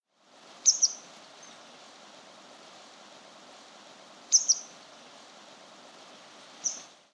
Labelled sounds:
Grey Wagtail (Motacilla cinerea)
- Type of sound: flight call
- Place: Baggböle, Umeå, Västerbottens län, Sweden
- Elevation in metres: 10
- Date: 2022-04-29 14:00